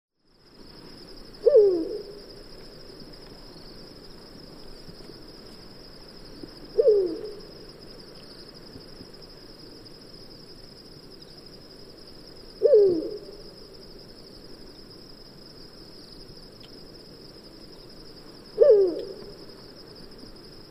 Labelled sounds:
Pharaoh Eagle-Owl (Bubo ascalaphus)
- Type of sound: call, song
- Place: Birkat Al Mouz, Ad Dakhiliyah ‍Governorate, Oman
- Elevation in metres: 700
- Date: 2023-01-19 19:00